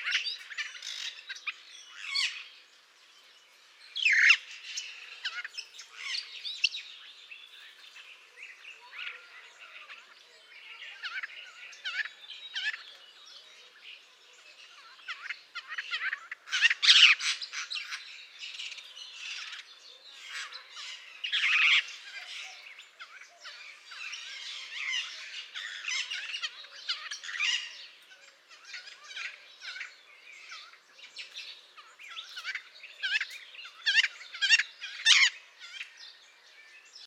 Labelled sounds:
White-fronted Amazon (Amazona albifrons)
- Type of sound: call